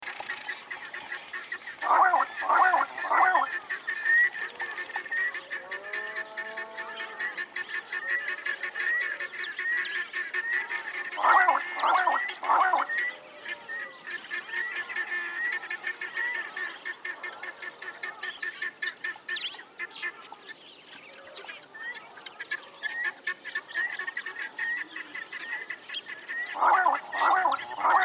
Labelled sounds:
Cape Crow (Corvus capensis)
- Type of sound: song
- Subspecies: capensis
- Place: Wakkerstroom "Lark Loop", Pixley Ka Seme Local Municipality, Eastvaal District Council, Mpumalanga, South Africa
- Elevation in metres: 1900
- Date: 2019-11-04 05:46